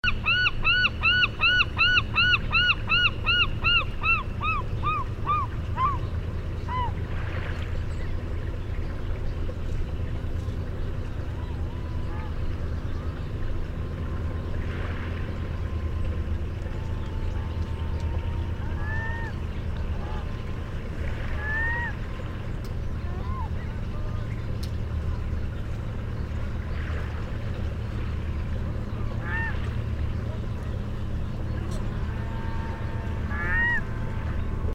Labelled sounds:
Glaucous-winged Gull (Larus glaucescens)
- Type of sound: call
- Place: Price Rd, Saltspring Island, BC, Canada
- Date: 2013-02-09 13:55
- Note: adults